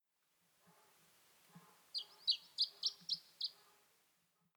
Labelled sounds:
Canary Islands Chiffchaff (Phylloscopus canariensis)
- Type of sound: song
- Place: Abona (near Arona), Santa Cruz de Tenerife, Canarias, Spain
- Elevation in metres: 600
- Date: 2016-04-10 16:00
- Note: ZOOM H2n ; High Pass Filter 2000Hz 6db